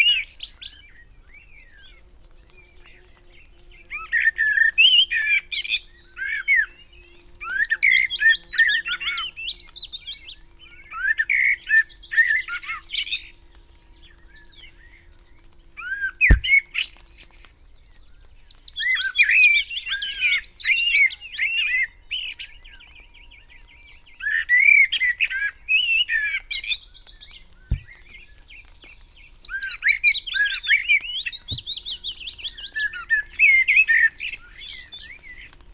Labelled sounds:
Common Blackbird (Turdus merula)
- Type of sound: song